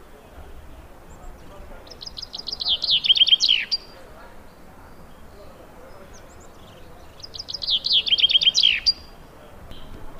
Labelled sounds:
Common Chaffinch (Fringilla coelebs)
- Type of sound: song